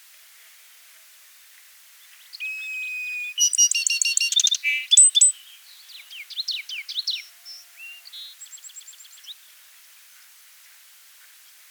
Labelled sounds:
Song Sparrow (Melospiza melodia)
- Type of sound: song
- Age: adult
- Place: Mexico City, Federal District, laguna de San Gregorio Atpulco, Mexico
- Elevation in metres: 2200
- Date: 2020-07-20 07:30